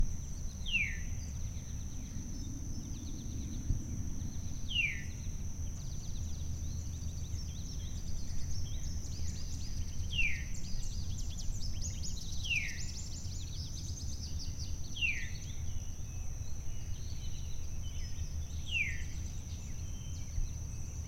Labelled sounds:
Veery (Catharus fuscescens)
- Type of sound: call
- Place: Marsh Creek State Park, Chester, Pennsylvania, United States
- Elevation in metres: 120
- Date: 2013-07-07 09:30
- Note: Calling from dense secondary growth at the edge of mature deciduous forest